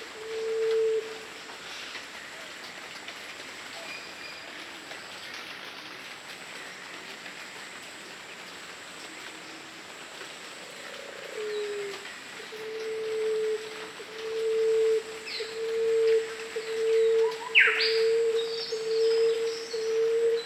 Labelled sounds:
Pacific Emerald Dove (Chalcophaps longirostris)
- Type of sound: song